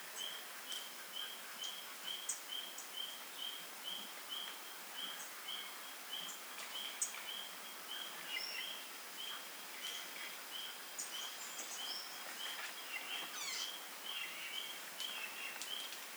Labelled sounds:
Three-striped Warbler (Basileuterus tristriatus)